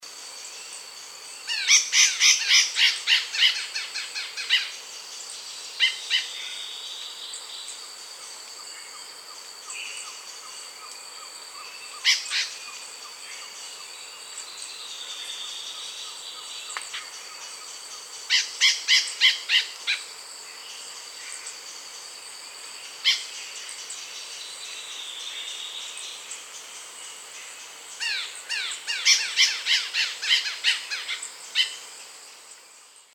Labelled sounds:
Grey-hooded Flycatcher (Mionectes rufiventris)
- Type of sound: call, song
- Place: Ubatuba, SP. Fazenda Angelim, Brazil
- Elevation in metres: 30
- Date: 2001-09-25 07:37